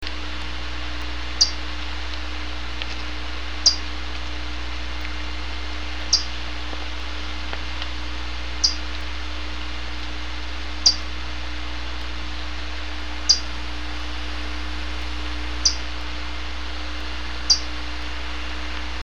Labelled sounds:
Flavescent Warbler (Myiothlypis flaveola)
- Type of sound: call
- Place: Parque Estadual da Pedra da Boca, Araruna, Paraíba, Brazil
- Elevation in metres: 150
- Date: 2003-10-25 16:30